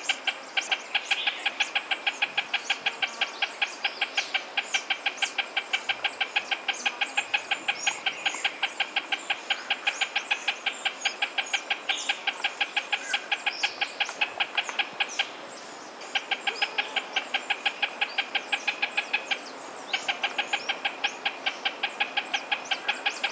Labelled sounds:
Pinto's Spinetail (Synallaxis infuscata)
- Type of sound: aggressive call